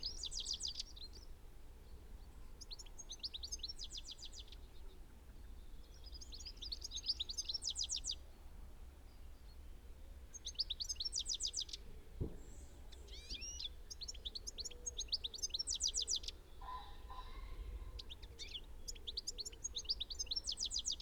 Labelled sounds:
European Goldfinch (Carduelis carduelis)
- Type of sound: song
- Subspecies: carduelis
- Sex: male
- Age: adult
- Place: Ryedale District, (near West Lutton), North Yorkshire, England, United Kingdom
- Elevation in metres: 100
- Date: 2021-04-09 07:03